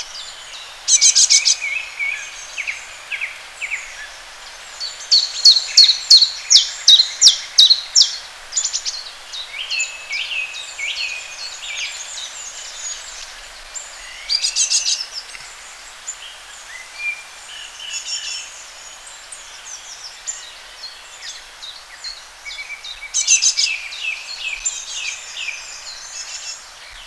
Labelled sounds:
Great Tit (Parus major)
- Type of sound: begging call
- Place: Northaw, Herts, United Kingdom
- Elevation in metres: 120
- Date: 2023-06-14 05:24